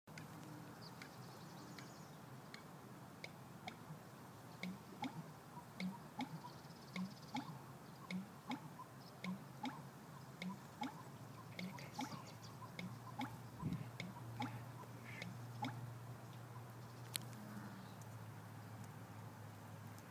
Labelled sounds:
American Bittern (Botaurus lentiginosus)
- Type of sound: song
- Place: Dairy Mart Pond, San Diego, San Diego County, California, United States
- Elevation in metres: 10
- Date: 2013-06-02 19:30
- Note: Bird first not visible, in the reeds, by the pond; song unsolicited first. We recorded the bird singing with IiPhone and replayed its own song. It came closer and became visible, at the edge of the reeds by the water. It kept singing while showing a characteristic behavior, extending its neck while producing the sound